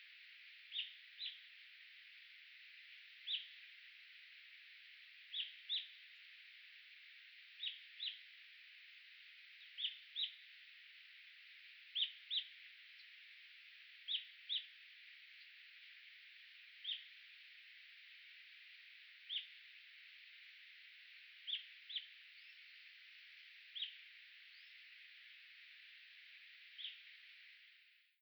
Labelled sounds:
Chiguanco Thrush (Turdus chiguanco)
- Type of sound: call